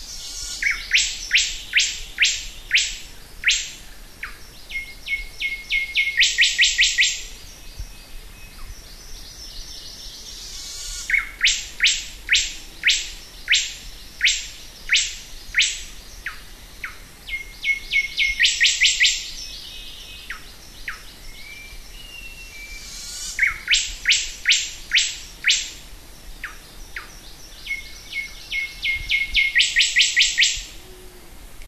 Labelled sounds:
Regent Whistler (Pachycephala schlegelii)
- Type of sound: song